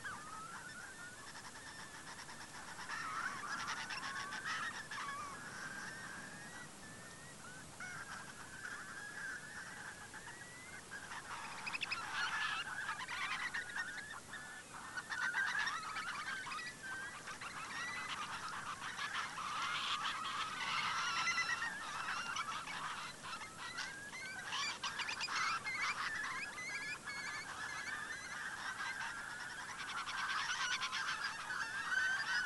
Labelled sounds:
Eurasian Whimbrel (Numenius phaeopus)
- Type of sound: chatter